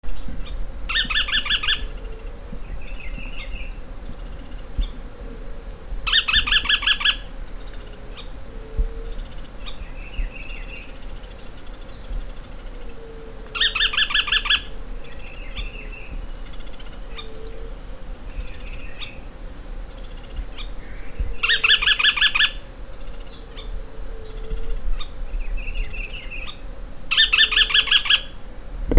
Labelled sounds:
White-eyed Foliage-gleaner (Automolus leucophthalmus)
- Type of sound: song
- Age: adult
- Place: Rolândia, Paraná, Brazil
- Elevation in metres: 600
- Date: 2019-11-08 09:30